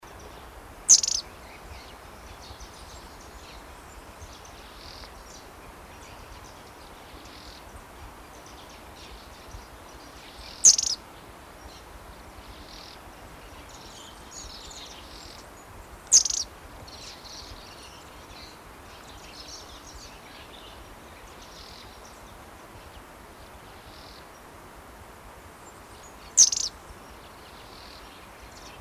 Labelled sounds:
Cinnamon Flycatcher (Pyrrhomyias cinnamomeus)
- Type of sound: call
- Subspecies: pyrrhopterus
- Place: Zamora-Chinchipe: Reserva Tapichalaca, Ecuador
- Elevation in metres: 2500
- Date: 2005-08-31 08:10
- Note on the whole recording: Near nest. Upper montane forest